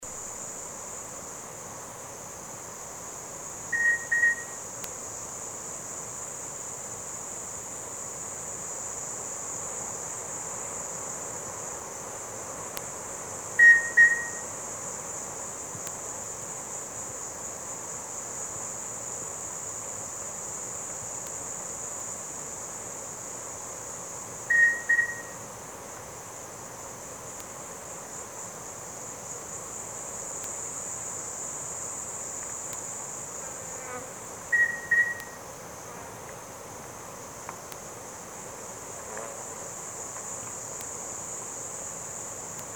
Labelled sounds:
Rufous-breasted Antthrush (Formicarius rufipectus)
- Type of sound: song
- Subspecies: thoracicus
- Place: Morona-Santiago: w-slope Cord. de Cutucú, Ecuador
- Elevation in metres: 1400
- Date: 1984-04-16